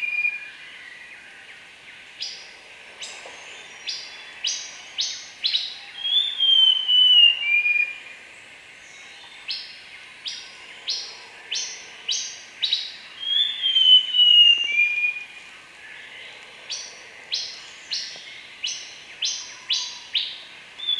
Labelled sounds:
Moustached Babbler (Malacopteron magnirostre)
- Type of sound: song